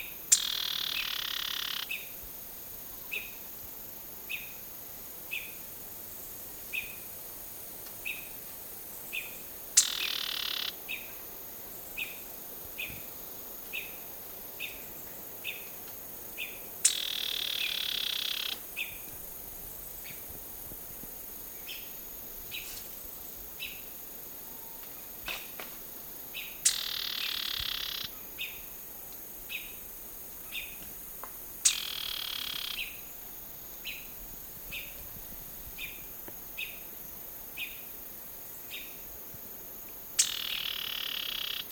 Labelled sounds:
Rufous-capped Spinetail (Synallaxis ruficapilla)
- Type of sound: song